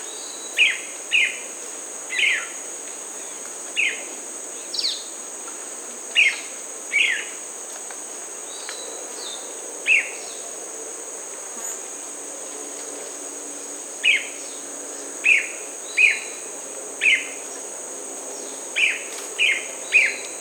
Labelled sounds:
Scarlet-rumped Cacique (Cacicus microrhynchus)
- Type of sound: call
- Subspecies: microrhynchus
- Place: Old Gamboa Road, Panama Province, Panama
- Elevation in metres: 90
- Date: 2019-01-24 16:15